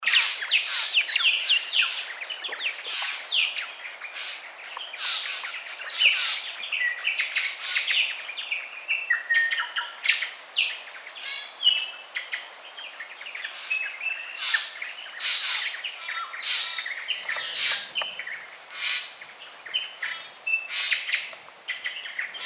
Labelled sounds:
Hair-crested Drongo (Dicrurus hottentottus)
- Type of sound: song
- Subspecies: viridinitens
- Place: North Siberut, Kepulauan Mentawai, West Sumatra, Indonesia
- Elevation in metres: 50
- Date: 2019-08-23 10:18